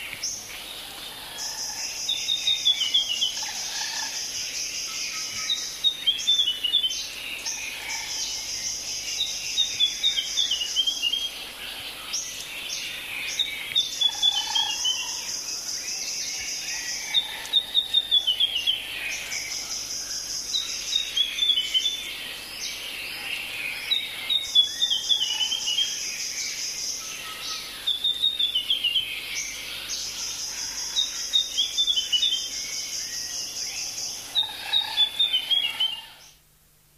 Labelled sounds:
Sharpe's Akalat (Sheppardia sharpei)
- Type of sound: call